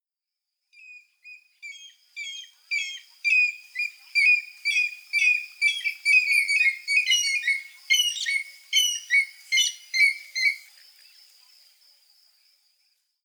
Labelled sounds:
African Grey Hornbill (Lophoceros nasutus)
- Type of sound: song
- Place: Lamin, Kombo North, West Coast Region, Gambia
- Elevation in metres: 0
- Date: 2021-11-21 10:04